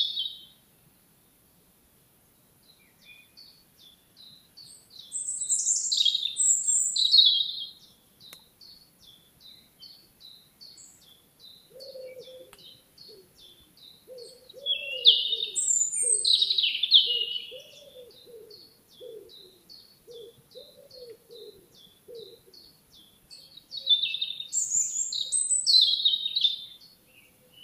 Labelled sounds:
European Robin (Erithacus rubecula)
- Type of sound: song